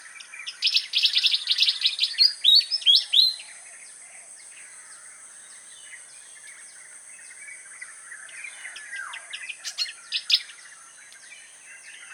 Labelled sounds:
Malaysian Pied Fantail (Rhipidura javanica)
- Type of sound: song
- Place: Kranji Marshes, Singapore
- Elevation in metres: 10
- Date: 2023-03-19 07:11
- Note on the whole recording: A pair was seen